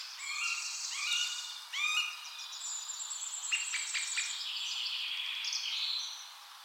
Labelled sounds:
Middle Spotted Woodpecker (Dendrocoptes medius)
- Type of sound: call, song
- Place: Oud-Heverlee, Vlaams-Brabant, Vlaanderen, Belgium
- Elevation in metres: 20
- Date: 2020-03-17 10:00